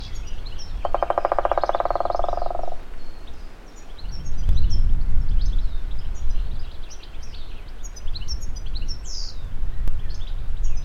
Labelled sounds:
White-backed Woodpecker (Dendrocopos leucotos)
- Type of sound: drumming
- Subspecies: leucotos
- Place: Gmina Komańcza (near Darow), sanocki, Województwo podkarpackie, Poland
- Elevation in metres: 420
- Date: 2018-05-29 17:00
- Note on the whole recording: over the stream, dead tree, next to good flying young birds